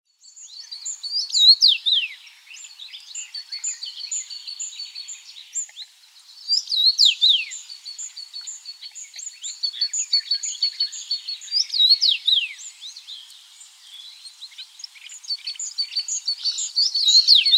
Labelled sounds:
Common Rosefinch (Carpodacus erythrinus)
- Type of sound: song
- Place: Lümanda vald, Saaremaa, Estonia
- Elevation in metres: 0
- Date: 2017-06-06 09:14